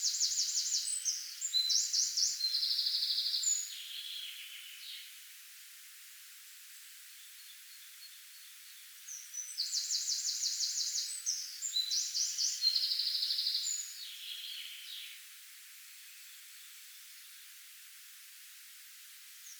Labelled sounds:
Eurasian Wren (Troglodytes troglodytes)
- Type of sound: song